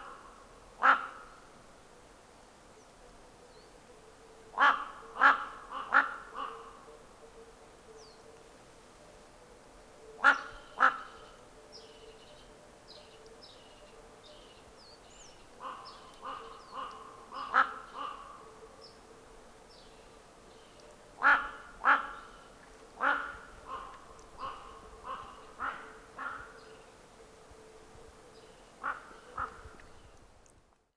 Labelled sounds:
Northern Raven (Corvus corax)
- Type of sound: call